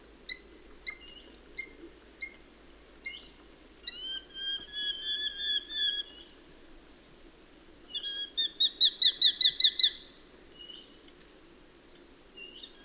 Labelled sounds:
Eurasian Hobby (Falco subbuteo)
- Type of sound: song